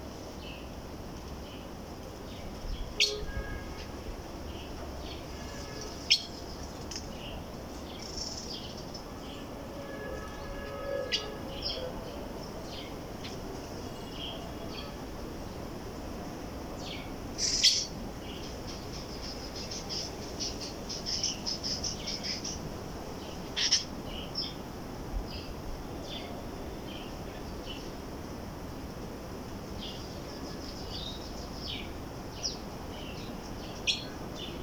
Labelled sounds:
Compact Weaver (Ploceus superciliosus)